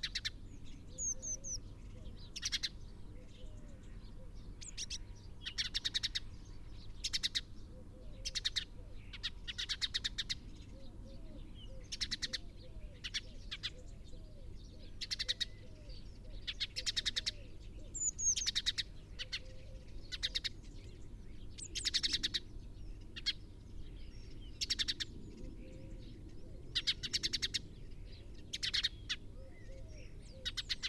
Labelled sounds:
Eurasian Tree Sparrow (Passer montanus)
- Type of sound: call